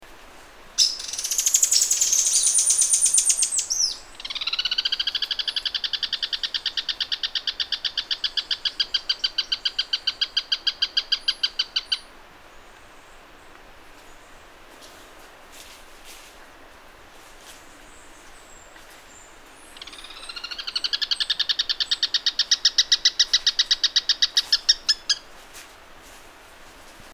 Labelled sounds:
Pacific Tuftedcheek (Pseudocolaptes johnsoni)
- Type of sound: call, song
- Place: Chical road, Carchi, Ecuador
- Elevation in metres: 2050
- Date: 2011-08-01 11:35
- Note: response to playback; song and rattle calls from a pair of birds which were part of a mixed flock